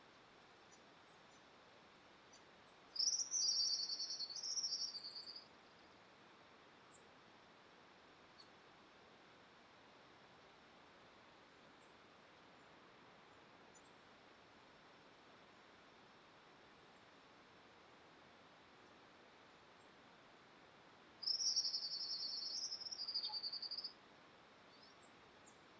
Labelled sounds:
Tropical Kingbird (Tyrannus melancholicus)
- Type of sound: song
- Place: Miguelito Pipeline Rd., Cochabamba dept., Bolivia
- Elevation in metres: 1300
- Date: 2021-03-30 17:06